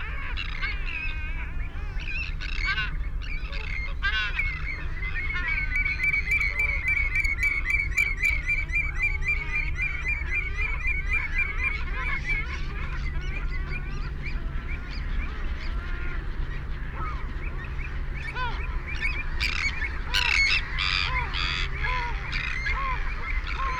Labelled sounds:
Sandwich Tern (Thalasseus sandvicensis)